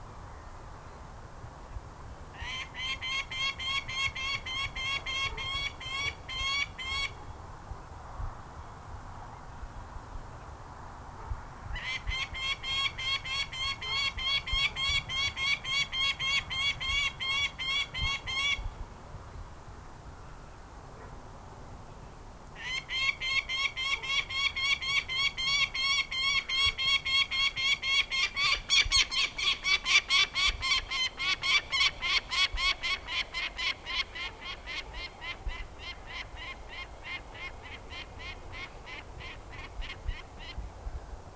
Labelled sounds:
Peregrine Falcon (Falco peregrinus)